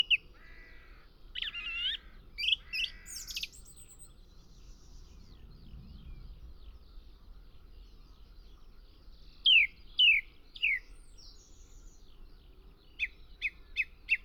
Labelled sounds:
Song Thrush (Turdus philomelos)
- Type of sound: song
- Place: Ryedale District (near West Heslerton), North Yorkshire, England, United Kingdom
- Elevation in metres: 150
- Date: 2017-06-08 05:54
- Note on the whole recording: Song thrush song ... not filtered ... parabolic ... early recordings using a Sound Devices MixPre 3 ... background noise